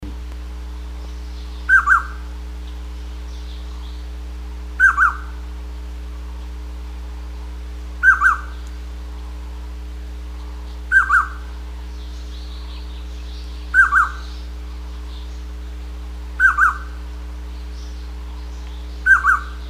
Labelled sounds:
Black-necklaced Scimitar Babbler (Erythrogenys erythrocnemis)
- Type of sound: song?
- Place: near Wulu, Taiwan
- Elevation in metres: 650
- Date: 2009-04-20 14:00